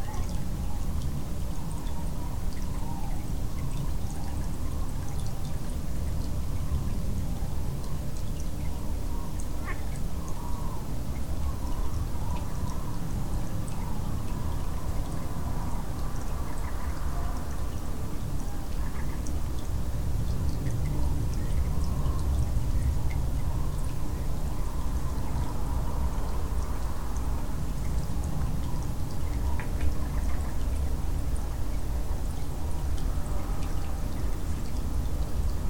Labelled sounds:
Common Crane (Grus grus)